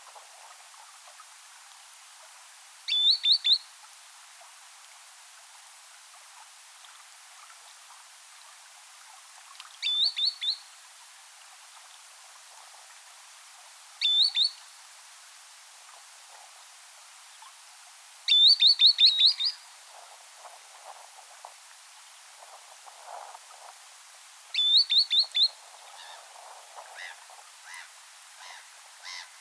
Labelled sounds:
Green Sandpiper (Tringa ochropus)
- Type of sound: call